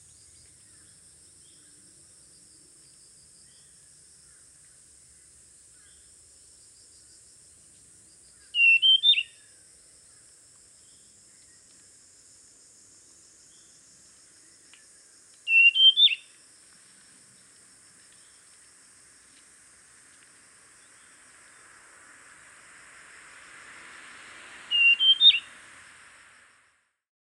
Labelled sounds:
Ryukyu Flycatcher (Ficedula owstoni)
- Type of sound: song